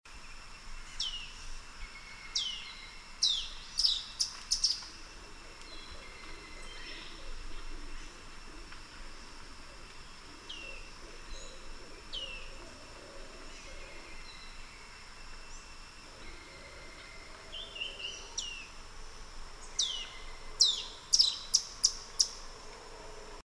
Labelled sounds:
Zimmer's Flatbill (Tolmomyias assimilis)
- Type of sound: song
- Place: Garimpinho, Araguaína, TO, Brazil
- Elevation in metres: 190
- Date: 2013-11-26 07:30
- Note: Junto de Sidnei de M. Dantas!